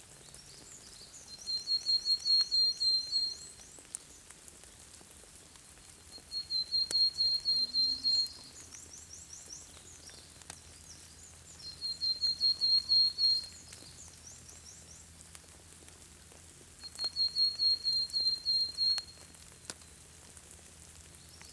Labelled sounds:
Willow Tit (Poecile montanus)